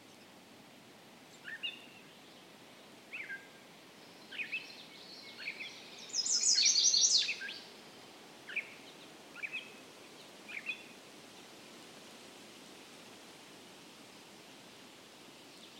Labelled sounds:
Chestnut-sided Warbler (Setophaga pensylvanica)
- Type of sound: song